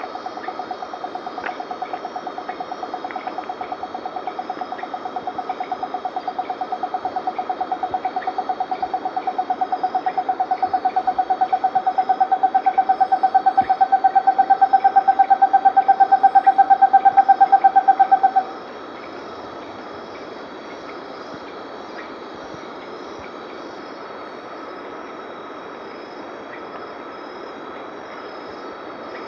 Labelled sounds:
Black-capped Screech Owl (Megascops atricapilla)